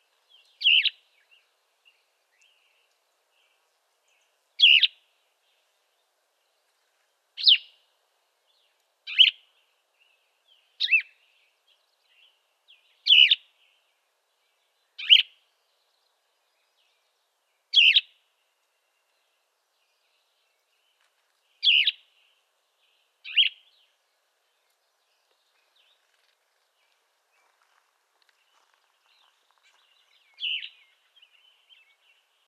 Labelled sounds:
Plumbeous Vireo (Vireo plumbeus)
- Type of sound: song